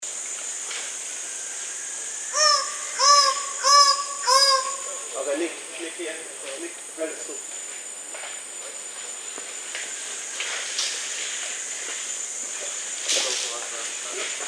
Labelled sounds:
Twelve-wired Bird-of-paradise (Seleucidis melanoleucus)
- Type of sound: call
- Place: Elevala River, Western Province, Papua New Guinea
- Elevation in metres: 40
- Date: 2007-06-22 07:30
- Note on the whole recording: Filtered for low noise. People talking ... Originally uploaded as a rec of Greater BoP, due to administrative confusion